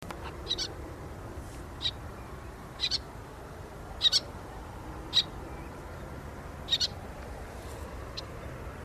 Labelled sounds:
Little Tern (Sternula albifrons)
- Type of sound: flight call
- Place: PN Ria Formosa--salinas do Ramalhete (near Faro), Faro, Faro, Portugal
- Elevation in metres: 0
- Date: 2019-08-20 17:17